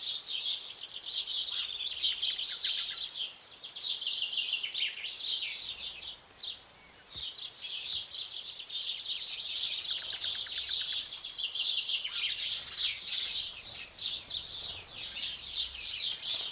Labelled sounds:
House Sparrow (Passer domesticus)